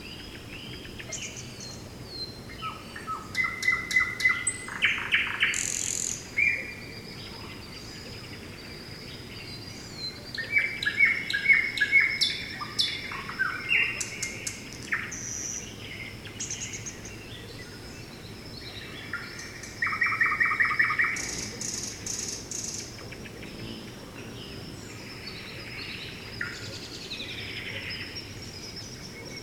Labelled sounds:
Thrush Nightingale (Luscinia luscinia)
- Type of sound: song